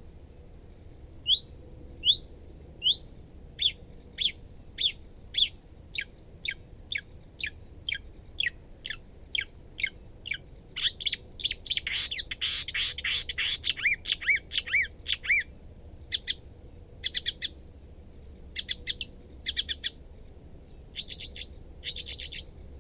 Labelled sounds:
Marsh Warbler (Acrocephalus palustris)
- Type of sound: song